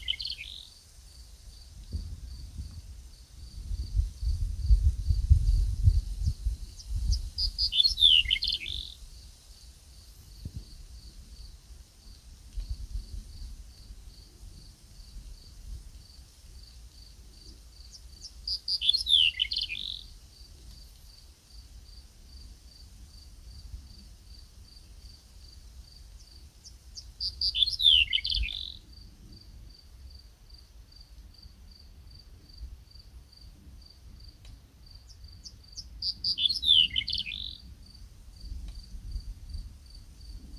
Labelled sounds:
Black-headed Bunting (Emberiza melanocephala)
- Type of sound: song